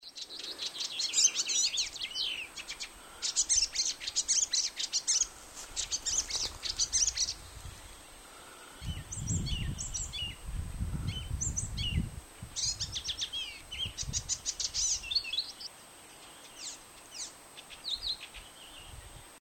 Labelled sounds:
Icterine Warbler (Hippolais icterina)
- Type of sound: song
- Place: Åfjord, Sor-Trondelag, Norway
- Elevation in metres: 240
- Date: 2014-05-18 21:30